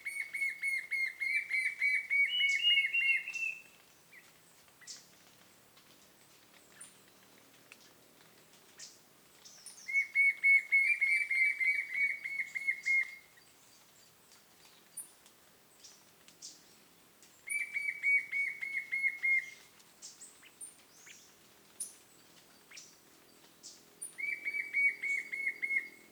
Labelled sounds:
White-shouldered Fire-eye (Pyriglena leucoptera)